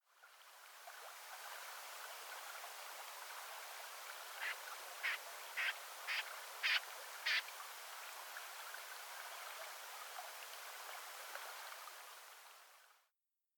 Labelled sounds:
Common Snipe (Gallinago gallinago)
- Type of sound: nocturnal flight call
- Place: Robertsfors Ö, Robertsfors Municipality, Västerbottens län, Sweden
- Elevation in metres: 0
- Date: 2020-10-01 00:30